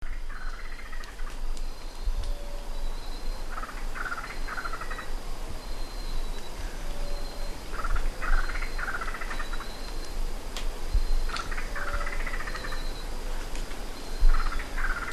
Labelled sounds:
Bananal Antbird (Cercomacra ferdinandi)
- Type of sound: song
- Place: Fazenda Furna Azul, Rio Araguaia, Ananás, Tocantins State, Brazil
- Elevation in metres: 130
- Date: 2009-07-27